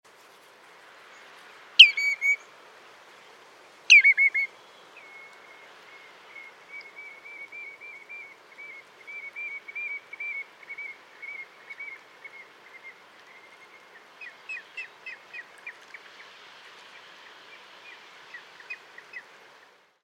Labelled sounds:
Common Redshank (Tringa totanus)
- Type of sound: alarm call, call, flight call, song
- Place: Lierne, Trøndelag, Norway
- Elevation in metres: 340
- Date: 2020-06-08 21:40